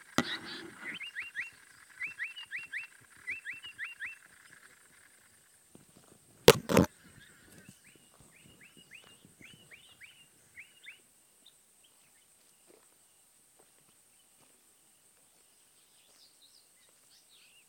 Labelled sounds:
African Paradise Flycatcher (Terpsiphone viridis)